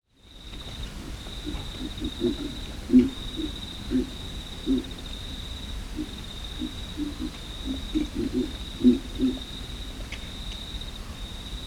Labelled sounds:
Verreaux's Eagle-Owl (Bubo lacteus)
- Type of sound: song
- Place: Northern Tuli Game Reserve, Botswana
- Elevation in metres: 550
- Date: 2023-09-10 04:30